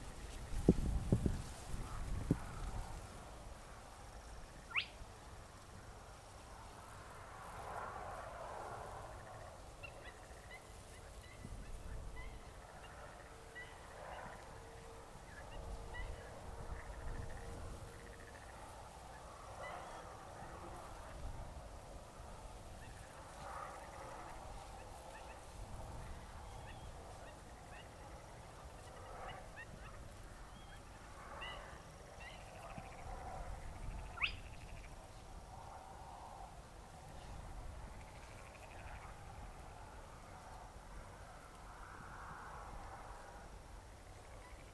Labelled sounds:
Spotted Crake (Porzana porzana)
- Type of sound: song
- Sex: male
- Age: adult
- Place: Arrondissement d'Abbeville (near Forest-Montiers), Somme, Hauts-de-France, France
- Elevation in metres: 0
- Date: 2021-06-22 22:59